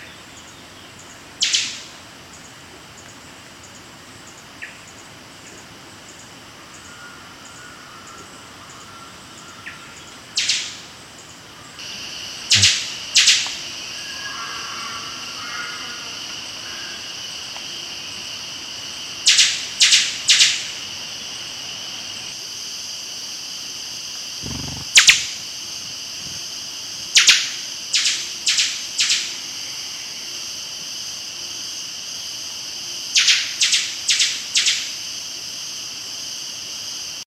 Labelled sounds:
Chestnut-backed Jewel-babbler (Ptilorrhoa castanonota)
- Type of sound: alarm call